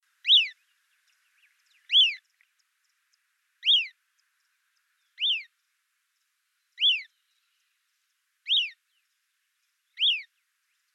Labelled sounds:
White-crested Elaenia (Elaenia albiceps)
- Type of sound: call
- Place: Upper Sorata valley, La Paz, Bolivia
- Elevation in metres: 3500
- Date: 2015-05-14 08:00